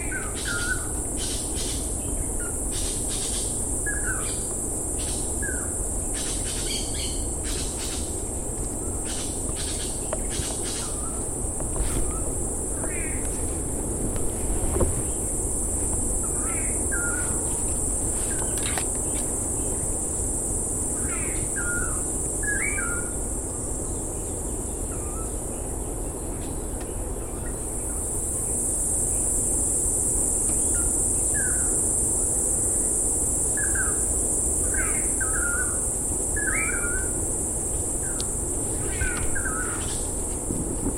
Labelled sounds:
Lance-tailed Manakin (Chiroxiphia lanceolata)
- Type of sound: song